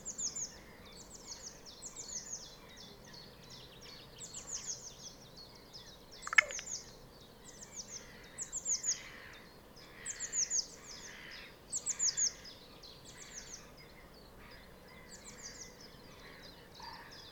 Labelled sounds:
Carrion Crow (Corvus corone)
- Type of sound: song